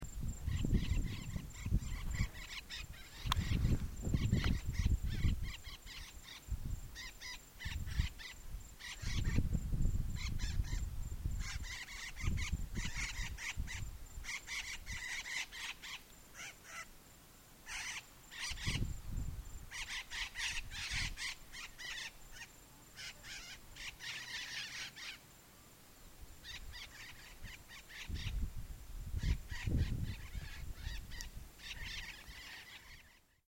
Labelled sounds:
Red-shouldered Macaw (Diopsittaca nobilis)
- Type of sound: flight call
- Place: Bolivar, El Pauji, Venezuela
- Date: 2008-08-16
- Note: 16 birds in flight